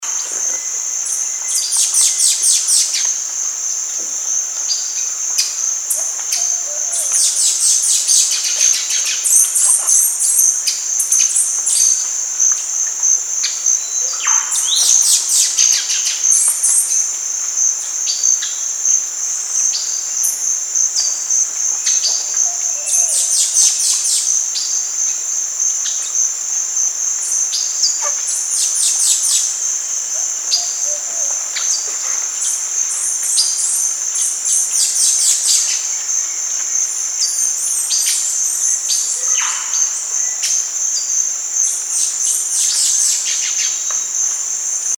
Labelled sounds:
Grey-headed Tanager (Eucometis penicillata)
- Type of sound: call, song
- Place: Sacha Lodge, Sucumbios, Ecuador
- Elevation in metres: 250
- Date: 2012-02-06 16:20
- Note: Response to playback from a pair of birds (same as in XC94599) along an igapo creek. 'Cut' and wirey calls as well as louder jerky phrases from these birds. Actively passing over us in an agitated fashion in response to playback about 10-12m up